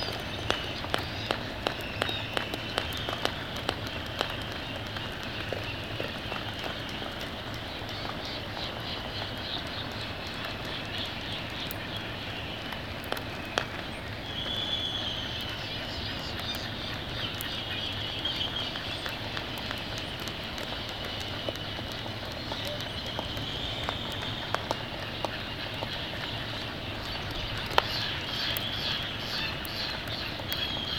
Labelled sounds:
Laysan Albatross (Phoebastria immutabilis)